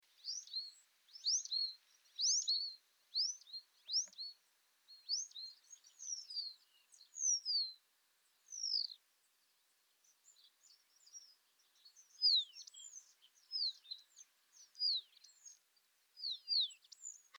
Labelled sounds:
Chinese Penduline Tit (Remiz consobrinus)
- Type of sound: call
- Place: Cape Nanhui, China
- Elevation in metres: 0
- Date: 2021-04-10 07:53